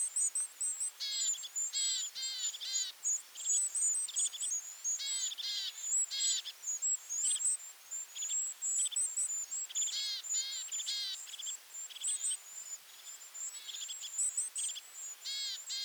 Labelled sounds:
Willow Tit (Poecile montanus)
- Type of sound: call